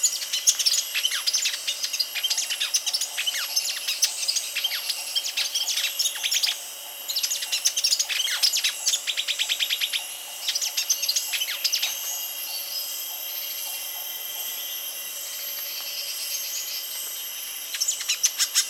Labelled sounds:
Little Spiderhunter (Arachnothera longirostra)
- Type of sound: begging call, call
- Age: juvenile
- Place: Trail to Krung Ching Waterfall, Khao Luang National Park, Thailand
- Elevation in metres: 300
- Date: 2014-05-19 14:30
- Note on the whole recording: Begging call of juvenile displays intense variation before transitioning into the usual monotonous call of this species